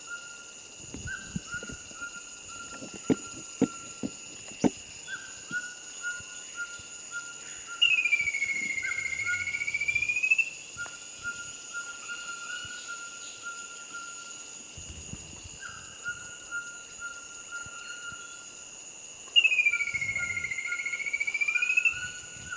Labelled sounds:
Rufous-capped Antthrush (Formicarius colma)
- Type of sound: song